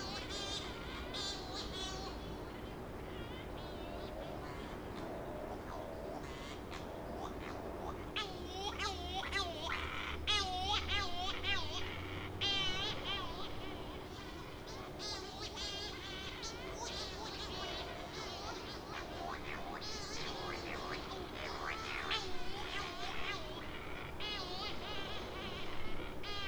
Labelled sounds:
Cory's Shearwater (Calonectris borealis)
- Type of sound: call